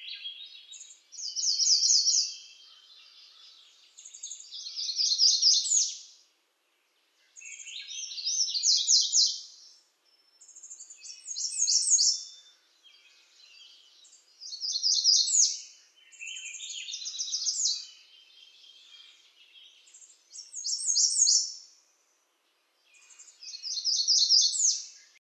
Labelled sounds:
American Redstart (Setophaga ruticilla)
- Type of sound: song